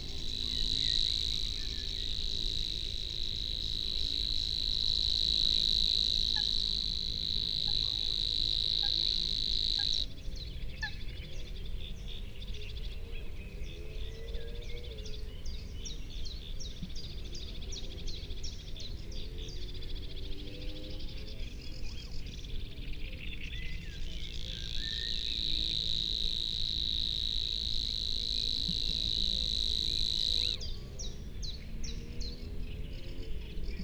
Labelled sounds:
Savi's Warbler (Locustella luscinioides)
- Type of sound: song